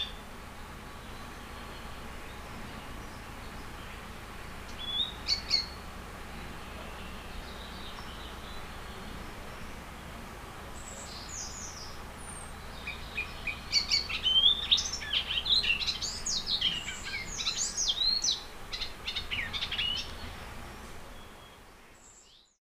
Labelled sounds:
Icterine Warbler (Hippolais icterina)
- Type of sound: song